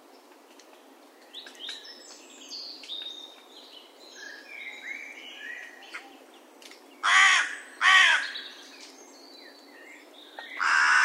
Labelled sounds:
Carrion Crow (Corvus corone)
- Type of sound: call